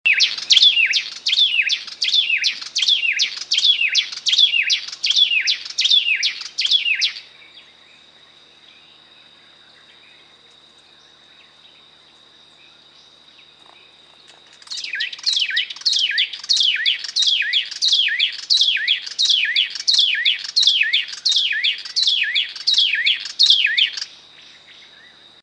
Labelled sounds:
Chubb's Cisticola (Cisticola chubbi)
- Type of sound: song
- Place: Buhoma2, Bwindi Impenetrable Forest, Uganda
- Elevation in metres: 1500
- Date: 2012-09-06 08:00